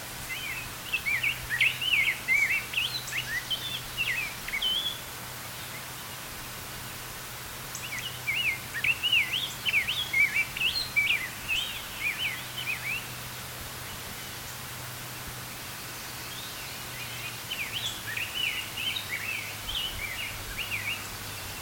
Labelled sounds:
Rose-breasted Grosbeak (Pheucticus ludovicianus)
- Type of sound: song
- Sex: male
- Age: adult
- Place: Sandy Hook, Monmouth Co., NJ, United States
- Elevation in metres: 0
- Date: 2020-05-15 07:00